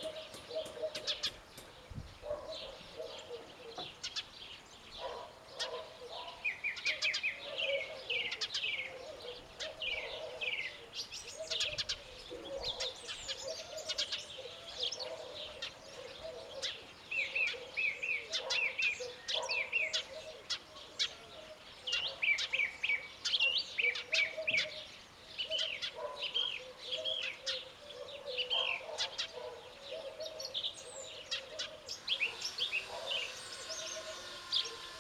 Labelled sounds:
Song Thrush (Turdus philomelos)
- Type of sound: song